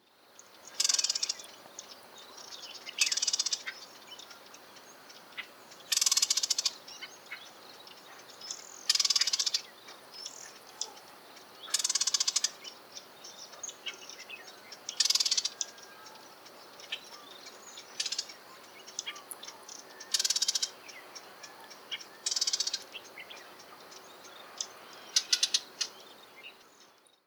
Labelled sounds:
Thick-billed Warbler (Arundinax aedon)
- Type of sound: call
- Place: That Luang Tai, Vientiane Prefecture, Laos
- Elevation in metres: 170
- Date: 2023-11-19 07:30